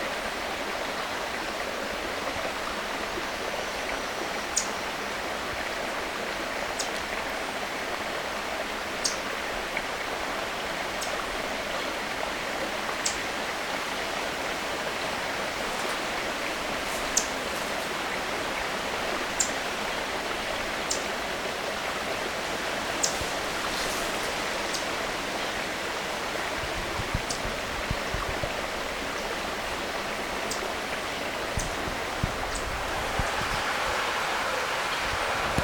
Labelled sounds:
Outcrop Sabrewing (Campylopterus calcirupicola)
- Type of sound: call